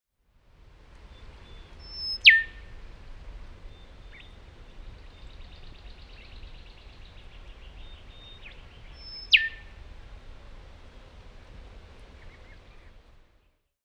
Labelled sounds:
Rufous Whistler (Pachycephala rufiventris)
- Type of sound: song
- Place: Nombinnie Nature Reserve, Euabalong, New South Wales, Australia
- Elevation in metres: 160
- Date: 2021-10-08 07:30